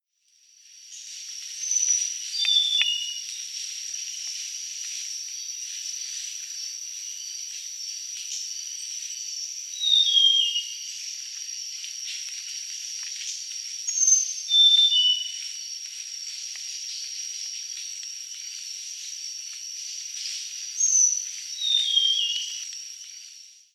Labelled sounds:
Grey-chested Jungle Flycatcher (Cyornis umbratilis)
- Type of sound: song
- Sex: male
- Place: nr. Lesan Protection Forest, Kabupaten Berau, Kalimantan Timur, Indonesia
- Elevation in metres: 90
- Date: 2019-07-12 09:00